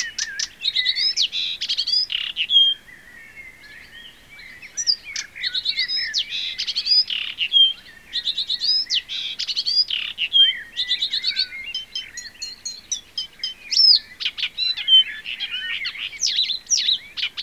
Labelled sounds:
Blyth's Reed Warbler (Acrocephalus dumetorum)
- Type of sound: song